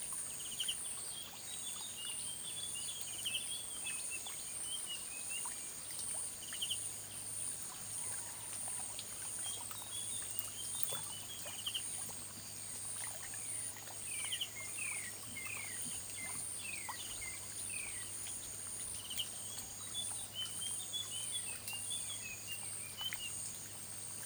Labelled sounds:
Puff-throated Babbler (Pellorneum ruficeps)
- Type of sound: song
- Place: Song Phi Nong, Kaeng Krachan District, Phetchaburi, Thailand
- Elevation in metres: 110
- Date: 2023-11-25 06:46
- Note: High-Pass-filtered with frequency 300 Hz and roll-off 6 dB. Audiomoth deployed by my colleague Manuel Weidler